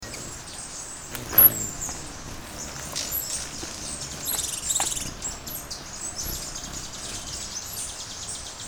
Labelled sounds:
Purple-bibbed Whitetip (Urosticte benjamini)
- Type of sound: call
- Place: Tandayapa Bird Lodge, Tandayapa Valley, Pichincha, Ecuador
- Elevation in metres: 1750
- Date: 2011-08-28 06:30
- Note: natural vocalization; the extremely high call at 1.4s and a few times thereafter, from a male bird. At 11.6 kHz, one of the highest pitched bird sounds I've ever recorded, and barely visible on the spectrogram here